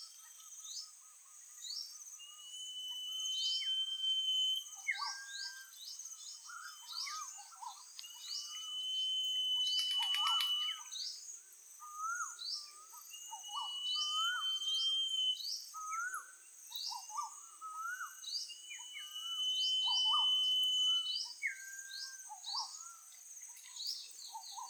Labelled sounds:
Common Iora (Aegithina tiphia)
- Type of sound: song